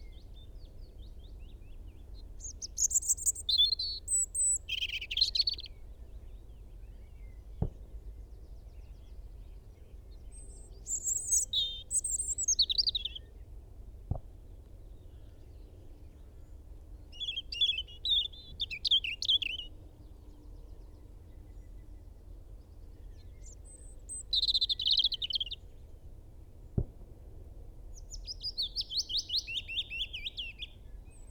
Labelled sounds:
European Robin (Erithacus rubecula)
- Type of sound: song